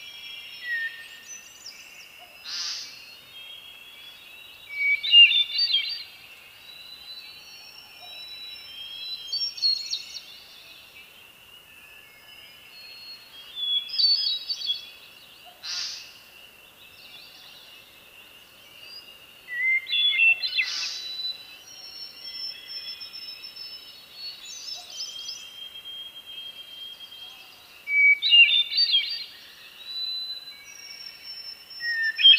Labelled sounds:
Hermit Thrush (Catharus guttatus)
- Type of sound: song